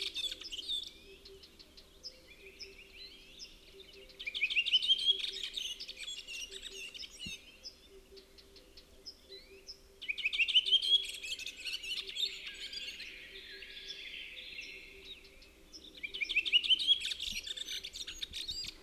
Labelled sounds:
Redwing (Turdus iliacus)
- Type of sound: song